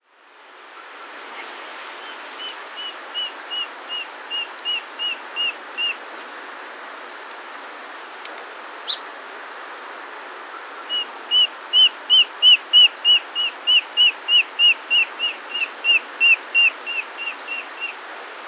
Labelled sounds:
Wrentit (Chamaea fasciata)
- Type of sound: song
- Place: Los Osos, Montana de Oro Campground, San Luis Obispo County, California, United States
- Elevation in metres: 20
- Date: 2020-11-21 11:07
- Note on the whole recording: Not an adult male song, but is it a juvenile male, juvenile female, or an adult female? This has the 'Pip' sound of the male adult, not the "chirp" sound of the female adult. (Sennheiser ME62 omni mic, 24 inch Roché parabola, Marantz PMD 661)